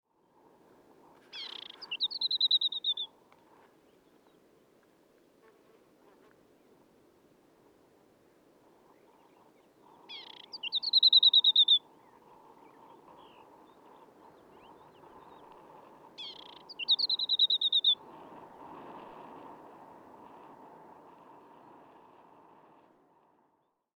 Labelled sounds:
Asian Desert Warbler (Curruca nana)
- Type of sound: song
- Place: Khar Turan National Park (near Biyārjomand), Shahrud, Semnan, Iran
- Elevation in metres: 1100
- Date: 2017-04-18 11:01